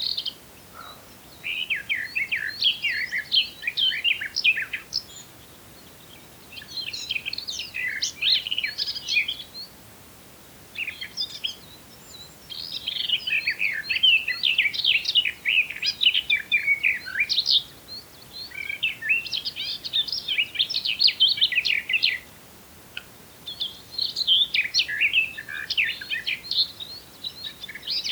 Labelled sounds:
Garden Warbler (Sylvia borin)
- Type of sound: song